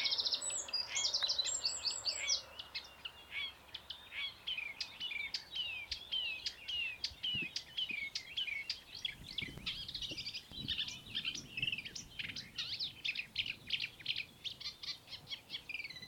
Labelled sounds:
Marsh Warbler (Acrocephalus palustris)
- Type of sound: song